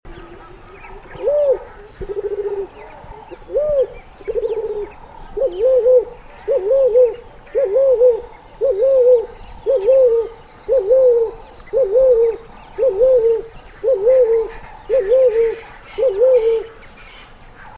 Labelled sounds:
Mourning Collared Dove (Streptopelia decipiens)
- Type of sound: call
- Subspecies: ambigua
- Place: Mahango Game Park, Namibia
- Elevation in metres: 1000
- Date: 2009-11-21 6:55